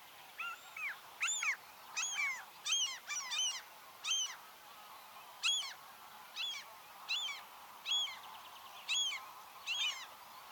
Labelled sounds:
Common Gull (Larus canus)
- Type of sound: alarm call